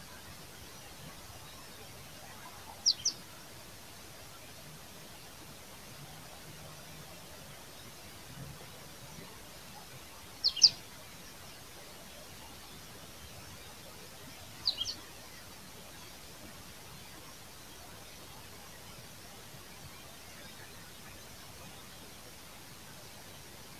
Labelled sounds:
White Wagtail (Motacilla alba)
- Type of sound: song